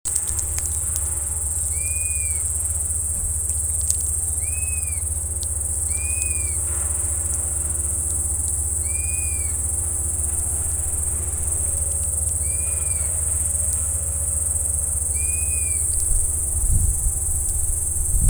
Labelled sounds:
Dusky-capped Flycatcher (Myiarchus tuberculifer)
- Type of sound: call
- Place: Green Valley, Santa Cruz County, Arizona, United States
- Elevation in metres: 1500
- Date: 2018-06-07 14:00
- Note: Close calling bird but road construction noise nearby